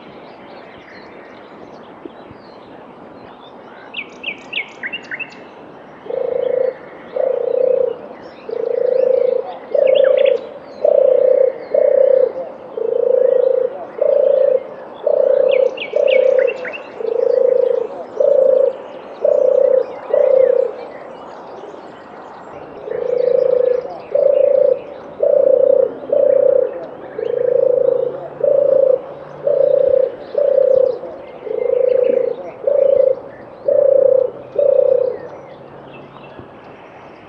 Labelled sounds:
European Turtle Dove (Streptopelia turtur)
- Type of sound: song